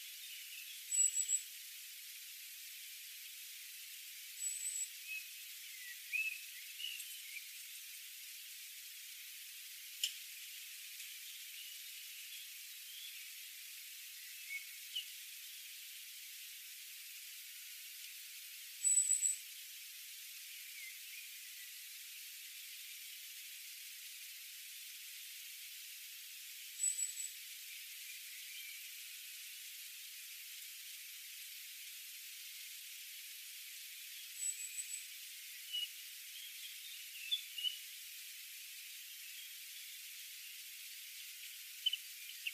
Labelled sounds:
Common Firecrest (Regulus ignicapilla)